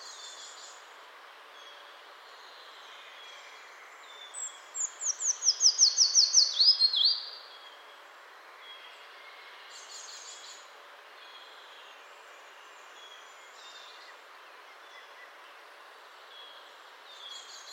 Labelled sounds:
Red-breasted Flycatcher (Ficedula parva)
- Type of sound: song